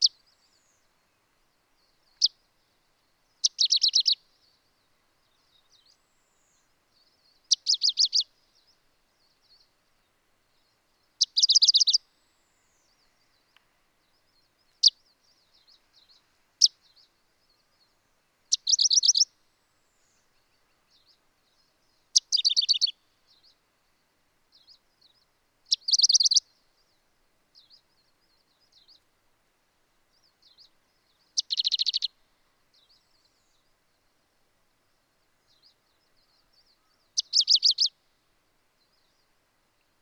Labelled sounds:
Tickell's Leaf Warbler (Phylloscopus affinis)